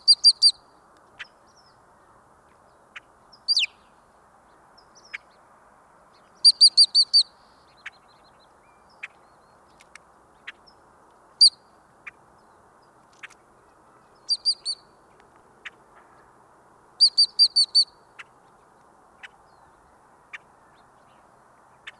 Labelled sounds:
Great-tailed Grackle (Quiscalus mexicanus)